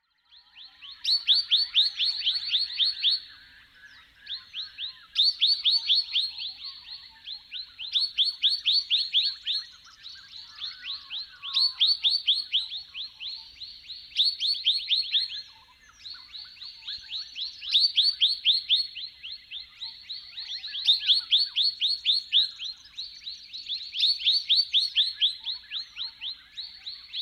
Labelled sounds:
Brown Treecreeper (Climacteris picumnus)
- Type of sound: song
- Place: Gluepot, South Australia, Australia
- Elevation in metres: 70
- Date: 2016-08-31 06:30